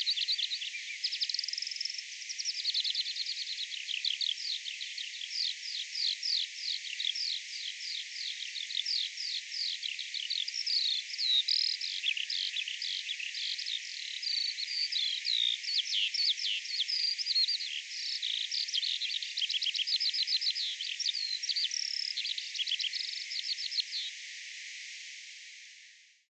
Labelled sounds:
Eurasian Skylark (Alauda arvensis)
- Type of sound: song